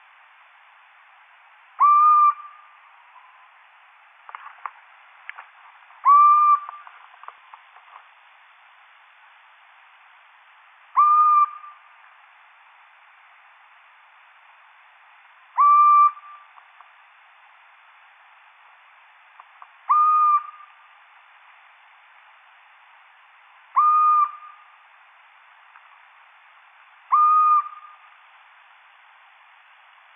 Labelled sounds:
Little Owl (Athene noctua)
- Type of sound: call